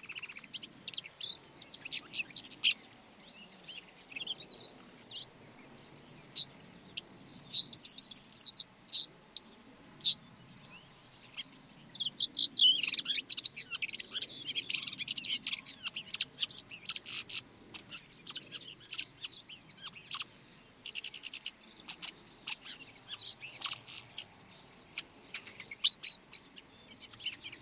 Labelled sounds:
Red-backed Shrike (Lanius collurio)